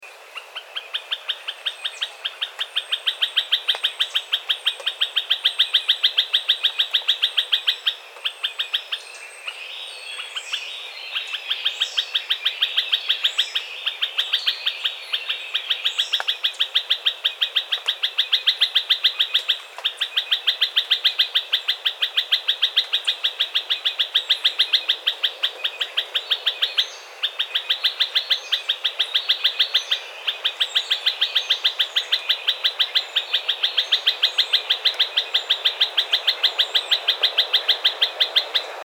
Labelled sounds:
Merida Tapaculo (Scytalopus meridanus)
- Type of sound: song
- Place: near La Azulita, Merida, Venezuela
- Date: 2007-01-12 06:30